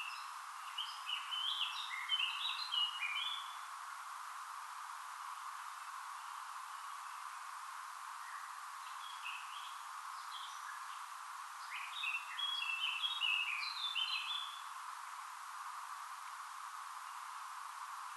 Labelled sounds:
Eurasian Blackcap (Sylvia atricapilla)
- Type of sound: song